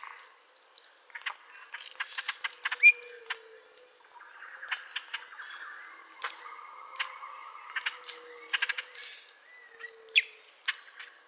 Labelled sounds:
Velvet-fronted Grackle (Lampropsar tanagrinus)